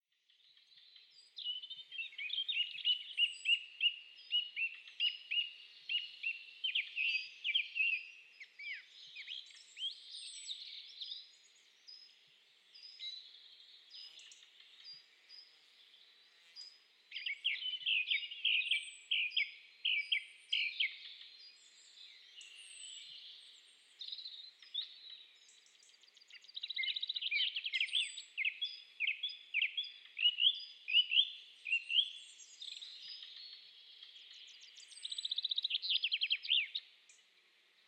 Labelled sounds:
Ring Ouzel (Turdus torquatus)
- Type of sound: song
- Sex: male
- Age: adult
- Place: Pallars Sobirà (near Farrera), Lleida, Catalunya, Spain
- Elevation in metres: 1900
- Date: 2020-06-24 07:30